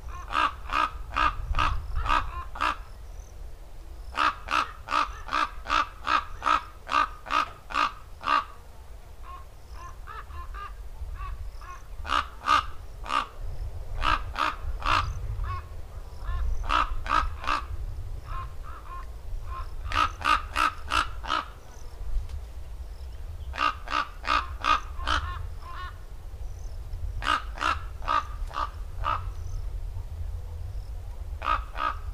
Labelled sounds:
Northern Raven (Corvus corax)